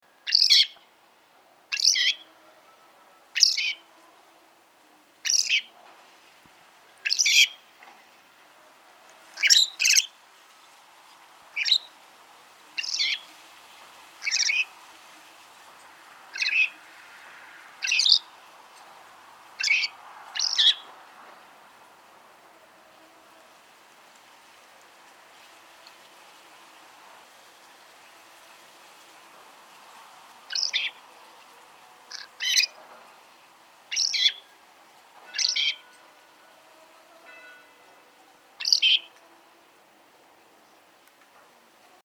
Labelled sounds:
Great Grey Shrike (Lanius excubitor)
- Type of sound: song
- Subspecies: koenigi
- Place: Vega de Rio Palmas, Fuerteventura, Spain
- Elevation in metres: 220
- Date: 2016-08-12